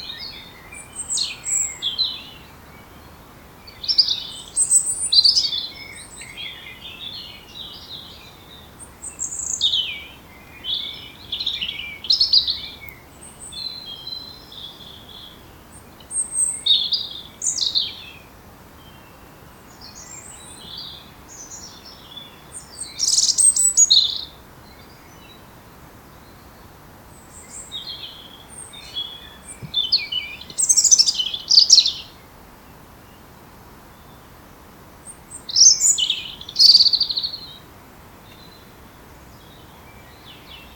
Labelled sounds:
European Robin (Erithacus rubecula)
- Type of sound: song